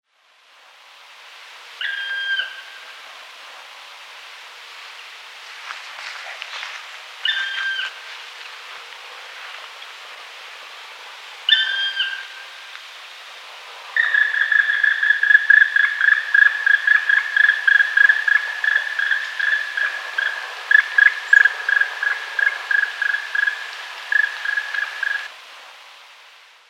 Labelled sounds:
Black Woodpecker (Dryocopus martius)
- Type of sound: call
- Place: Zemplen, Hungary
- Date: 1997-10-07